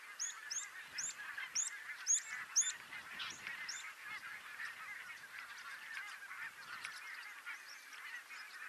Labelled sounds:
European Rock Pipit (Anthus petrosus)
- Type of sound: call, flight call
- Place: Lauwersoog, Kustweg, Netherlands
- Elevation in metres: 0
- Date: 2023-10-28 11:00
- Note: Recording made during viz mig of birds present at counting location. Apart from normal flight calls, also short 'chep' calls similar to social calls in xc587299 and xc587294